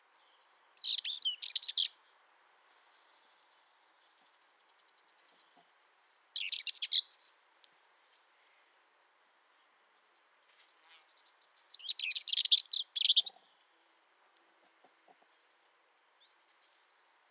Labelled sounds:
Moltoni's Warbler (Curruca subalpina)
- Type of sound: call, song
- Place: Ersa, Haute-Corse, Corsica, France
- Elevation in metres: 0
- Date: 2019-04-15 07:00